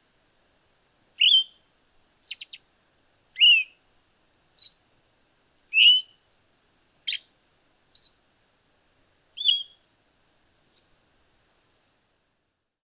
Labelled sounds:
Scaly Thrush (Zoothera dauma)
- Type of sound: song